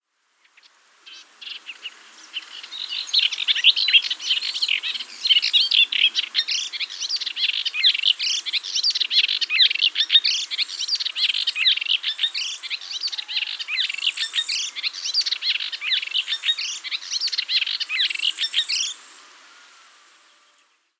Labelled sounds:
Melodious Warbler (Hippolais polyglotta)
- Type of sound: song, loop song
- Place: Cava Belloca, Tregnago, Verona, Veneto, Italy
- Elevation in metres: 650
- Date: 2018-06-23 12:00